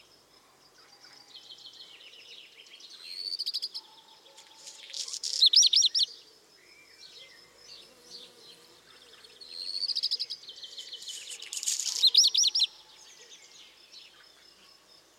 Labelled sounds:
Black Redstart (Phoenicurus ochruros)
- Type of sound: song
- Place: Raizeux, Yvelines, Île-de-France, France
- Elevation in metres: 130
- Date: 2020-06-02 12:00